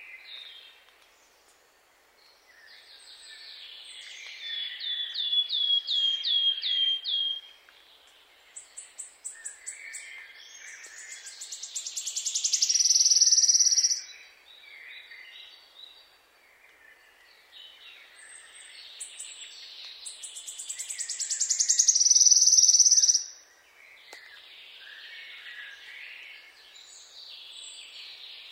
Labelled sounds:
Wood Warbler (Phylloscopus sibilatrix)
- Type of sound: song